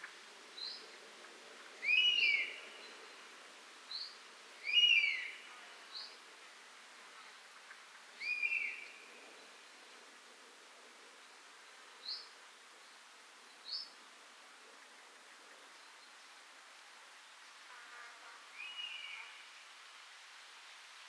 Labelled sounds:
European Honey Buzzard (Pernis apivorus)
- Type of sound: flight call